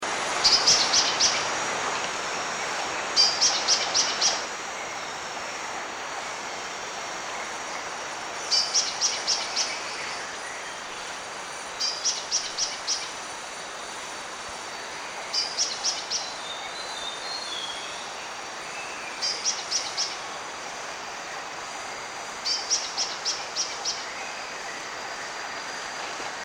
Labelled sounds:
Little Spiderhunter (Arachnothera longirostra)
- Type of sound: call
- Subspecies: buettikoferi
- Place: Sabah: "Borneo Rainforest Lodge", 64 km W Lahad Datu, Borneo, Malaysia
- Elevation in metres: 290
- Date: 1996-07-29